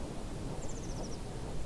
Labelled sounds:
Eurasian Blue Tit (Cyanistes caeruleus)
- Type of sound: call
- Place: Tønder, Tønder Municipality, Region of Southern Denmark, Denmark
- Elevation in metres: 0
- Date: 2022-08-05 20:25